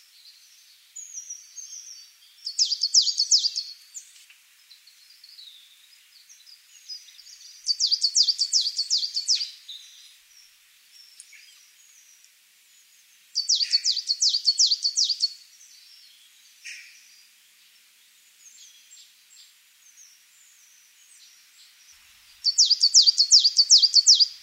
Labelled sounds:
Coal Tit (Periparus ater)
- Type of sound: song